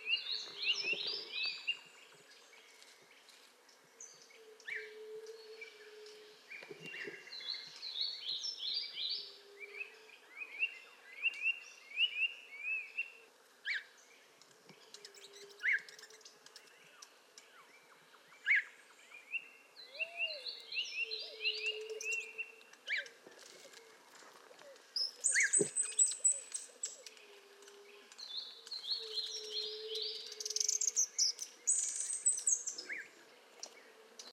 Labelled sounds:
Cinnamon Hummingbird (Amazilia rutila)